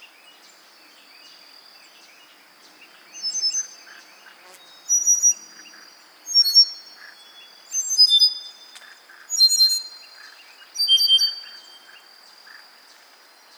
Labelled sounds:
Andean Solitaire (Myadestes ralloides)
- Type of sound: song